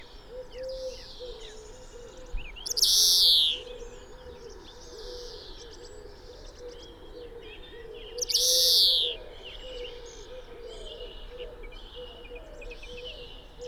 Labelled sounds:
European Greenfinch (Chloris chloris)
- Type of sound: call
- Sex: male
- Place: Ryedale District (near Helperthorpe), North Yorkshire, England, United Kingdom
- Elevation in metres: 80
- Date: 2012-03-02 06:45
- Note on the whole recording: Greenfinch soundscape ... not filtered ... parabolic